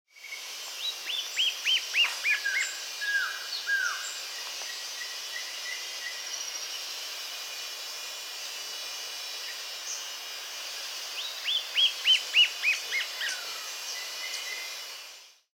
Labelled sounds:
White-flanked Antwren (Myrmotherula axillaris)
- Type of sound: song
- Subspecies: albigula
- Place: Pipeline road, Panama
- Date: 2015-02-25 10:00